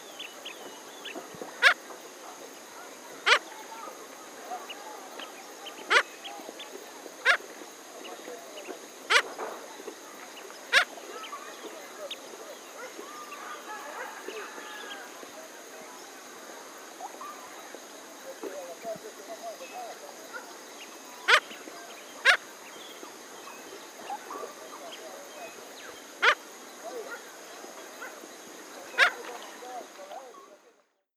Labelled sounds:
Black Skimmer (Rynchops niger)
- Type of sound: call
- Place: Reserva Natural Palmarí, Rio Javarí, AM, Brazil
- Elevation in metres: 80
- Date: 2018-08-17 17:00